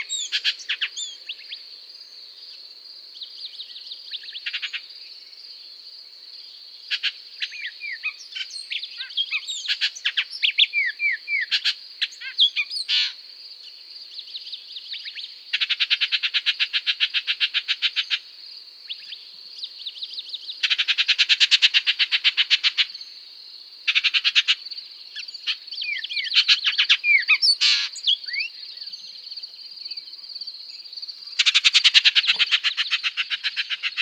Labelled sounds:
Bullock's Oriole (Icterus bullockii)